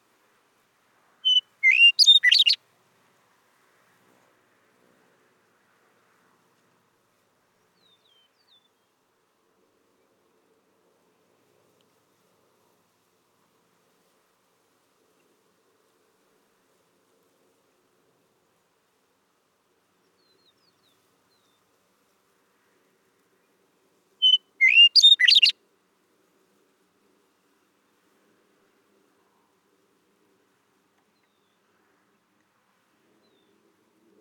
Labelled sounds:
Western Meadowlark (Sturnella neglecta)
- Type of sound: song